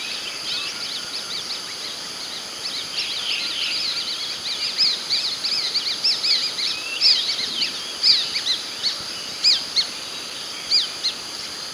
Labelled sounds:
Grey-rumped Treeswift (Hemiprocne longipennis)
- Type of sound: flight call
- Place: Taman Negara (Kuala Tahan), Pahang, Malaysia
- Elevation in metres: 80
- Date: 1984-04-29 07:00